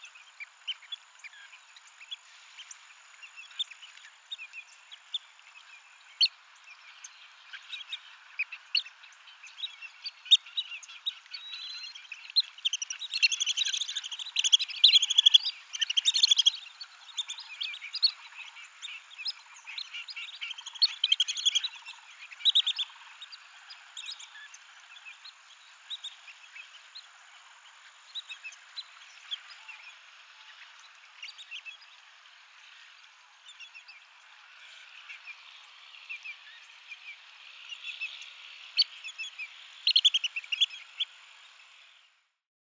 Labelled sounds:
Long-billed Dowitcher (Limnodromus scolopaceus)